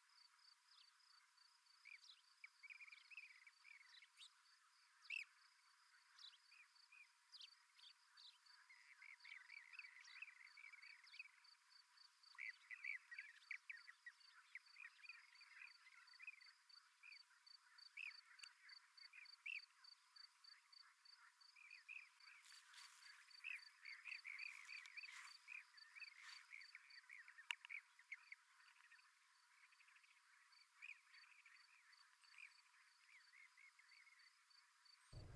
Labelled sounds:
Blue-cheeked Bee-eater (Merops persicus)
- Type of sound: call